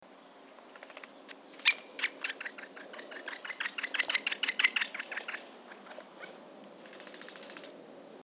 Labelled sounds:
Middle Spotted Woodpecker (Dendrocoptes medius)
- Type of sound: call
- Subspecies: medius
- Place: Forêt Domaniale de Rambouillet (near Gambaiseuil), Yvelines, Île-de-France, France
- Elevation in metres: 170
- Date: 2013-08-12 09:00
- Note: Faint and "intimate" calls during a short flight